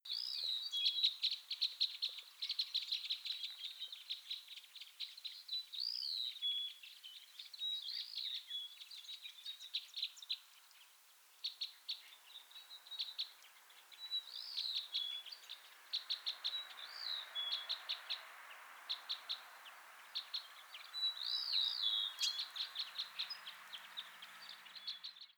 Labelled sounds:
Red Crossbill (Loxia curvirostra)
- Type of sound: song
- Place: Málaga, Málaga, Andalucía, Spain
- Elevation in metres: 900
- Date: 2017-10-13 10:30
- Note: This sound is from about one hundred crossbill's, Highpass filter the crossbill's are in the top of the pinetree's